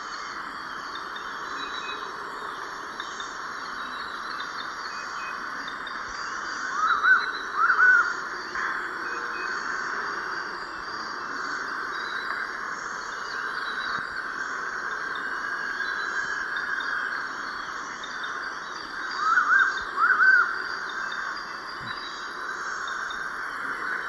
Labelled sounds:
Collared Puffbird (Bucco capensis)
- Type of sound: song